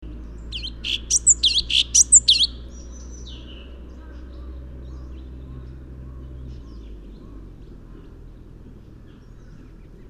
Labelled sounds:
Orange-bellied Leafbird (Chloropsis hardwickii)
- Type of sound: song
- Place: Shillong, Meghalaya, India
- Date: 2006-01-09